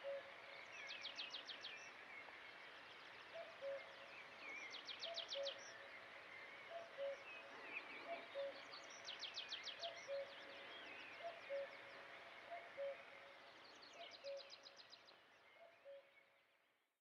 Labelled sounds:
Common Cuckoo (Cuculus canorus)
- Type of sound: song